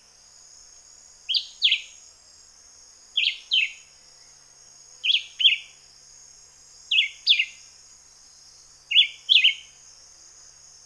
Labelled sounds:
Black-whiskered Vireo (Vireo altiloquus)
- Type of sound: song